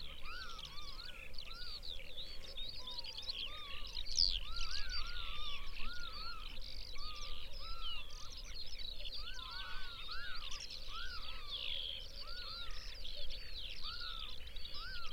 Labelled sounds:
Eurasian Skylark (Alauda arvensis)
- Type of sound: song